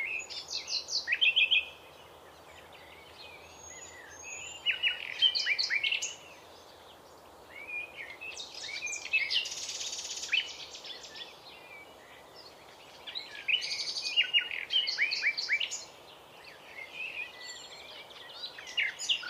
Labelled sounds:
Common Nightingale (Luscinia megarhynchos)
- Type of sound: song